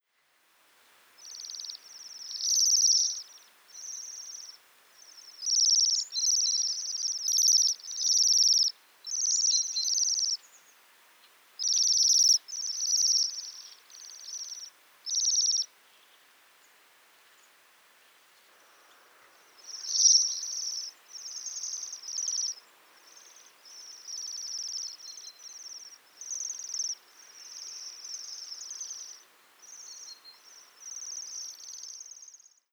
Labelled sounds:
Bohemian Waxwing (Bombycilla garrulus)
- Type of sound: call
- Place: Tartu, Tartu City, Tartu maakond, Estonia
- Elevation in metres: 70
- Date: 2021-01-02 09:00
- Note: A flock in tree. HPF, NR: Same as in XC612216